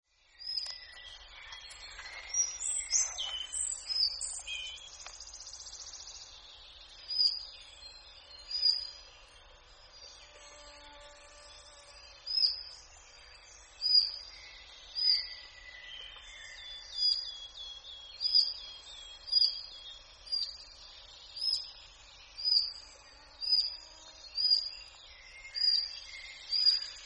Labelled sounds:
Collared Flycatcher (Ficedula albicollis)
- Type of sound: song
- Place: Žytkavicki rajon, Homieĺskaja voblasć, Belarus
- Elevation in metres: 130
- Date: 2018-05-01 08:00
- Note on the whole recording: fader, highpass filter